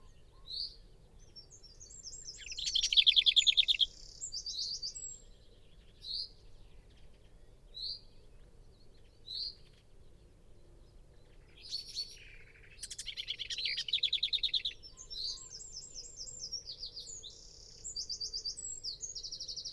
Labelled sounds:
Lesser Whitethroat (Curruca curruca)
- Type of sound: song
- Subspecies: curruca
- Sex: male
- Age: adult
- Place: Ryedale District (near Weaverthorpe), North Yorkshire, England, United Kingdom
- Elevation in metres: 90
- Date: 2022-04-29 06:16